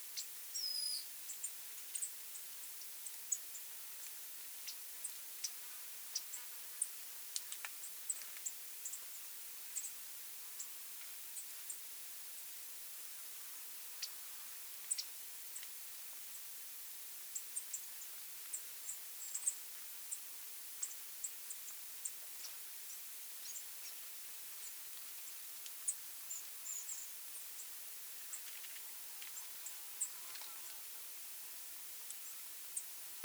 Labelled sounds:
Yellow-scarfed Tanager (Iridosornis reinhardti)
- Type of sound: call